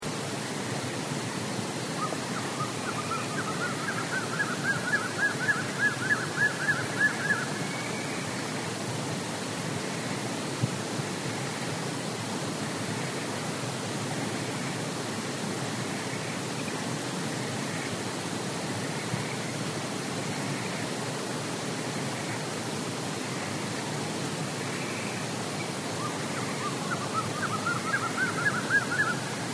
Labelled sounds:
Lyre-tailed Nightjar (Uropsalis lyra)
- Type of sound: song
- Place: Río Achirales, Tariquia, Tarija, Bolivia
- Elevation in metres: 1730
- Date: 1992-10-04 19:30